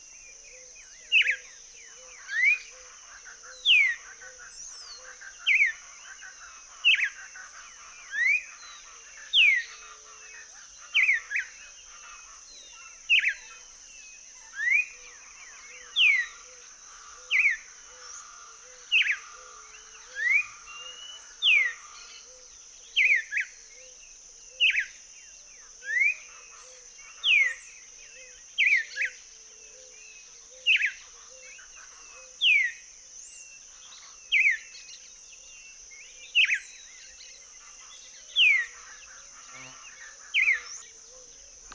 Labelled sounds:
Red-crested Cardinal (Paroaria coronata)
- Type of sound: song
- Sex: male
- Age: adult
- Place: San Ramon (near San Ramón), Mamore, Beni Department, Bolivia
- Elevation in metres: 140
- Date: 2023-02-11 06:23